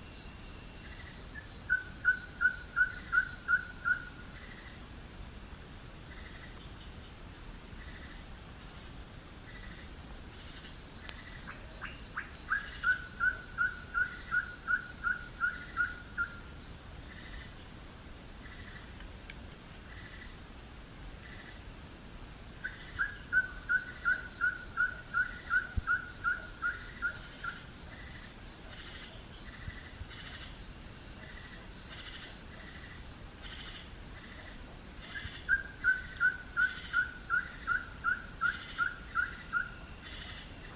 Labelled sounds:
Ferruginous Pygmy Owl (Glaucidium brasilianum)